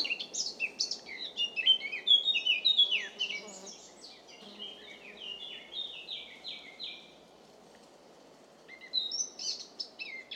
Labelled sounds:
Eurasian Blackcap (Sylvia atricapilla)
- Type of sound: song